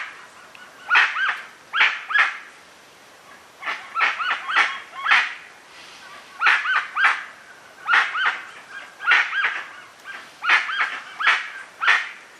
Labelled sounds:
Yungas Guan (Penelope bridgesi)